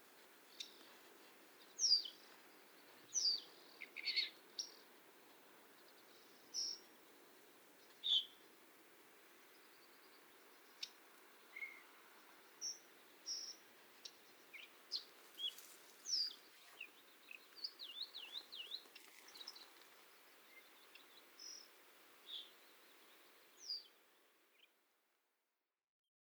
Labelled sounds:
Bluethroat (Luscinia svecica)
- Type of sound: song